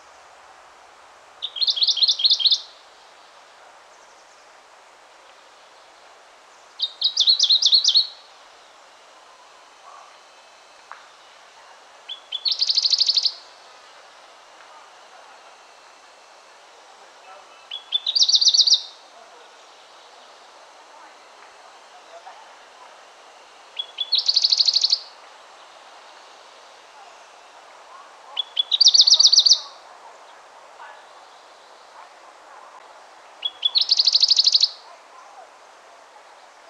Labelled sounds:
Grey-crowned Warbler (Phylloscopus tephrocephalus)
- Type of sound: song